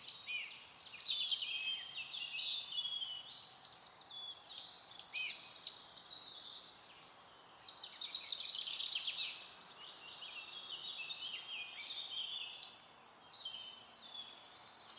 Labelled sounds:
Collared Flycatcher (Ficedula albicollis)